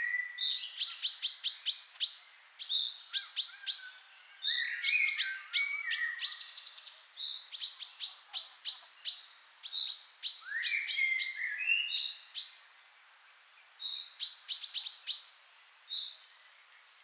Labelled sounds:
Common Chaffinch (Fringilla coelebs)
- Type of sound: alarm call